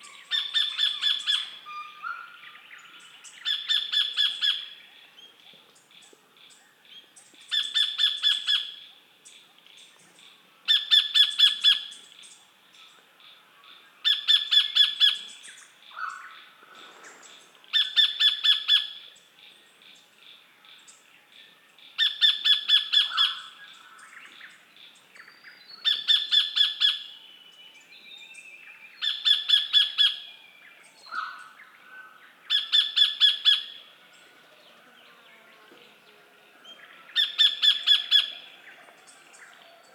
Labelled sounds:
Sacred Kingfisher (Todiramphus sanctus)
- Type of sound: song